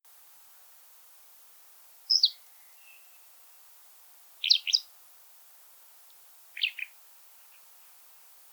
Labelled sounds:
Eurasian Skylark (Alauda arvensis)
- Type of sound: nocturnal flight call
- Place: Ida Gerhard, Netherlands
- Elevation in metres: 10
- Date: 2022-10-19 04:40